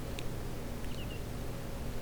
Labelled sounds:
Short-billed Dowitcher (Limnodromus griseus)
- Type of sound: flight call, nocturnal flight call
- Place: Dover, Kent County, Delaware, United States
- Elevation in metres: 10
- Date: 2016-05-12 00:30
- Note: Bird heard flying over my NFC station in Dover